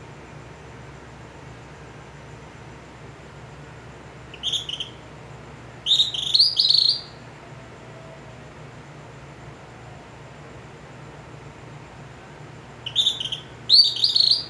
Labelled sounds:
Tropical Kingbird (Tyrannus melancholicus)
- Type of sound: song